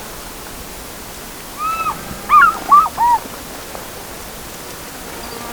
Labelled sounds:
African Fish Eagle (Haliaeetus vocifer)
- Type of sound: call
- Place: Kilombero river (sailing on the river), near Ifakara bridge, Ulanga, Morogoro Region, Tanzania
- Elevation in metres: 245
- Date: 2019-07-25 13:16